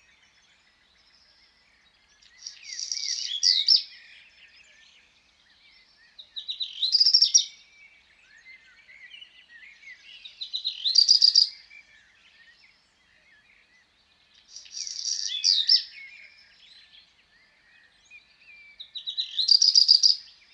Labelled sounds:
Black Redstart (Phoenicurus ochruros)
- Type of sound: song